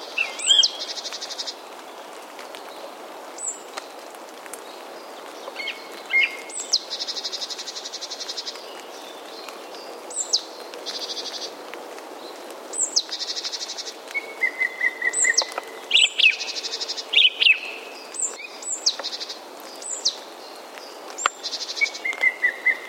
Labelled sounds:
Song Thrush (Turdus philomelos)
- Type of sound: song